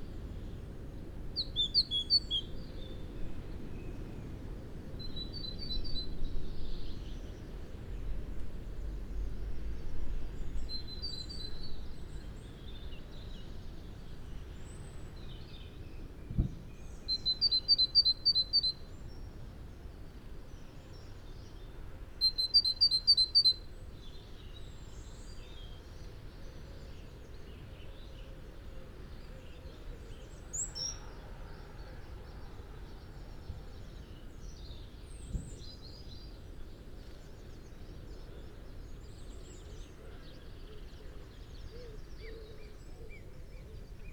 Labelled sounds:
Great Tit (Parus major)